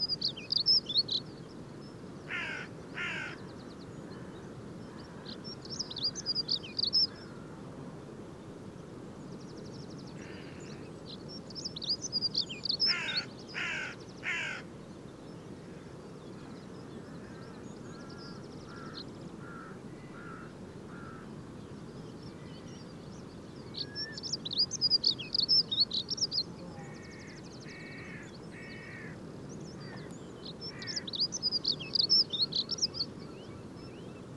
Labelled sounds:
Dunnock (Prunella modularis)
- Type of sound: song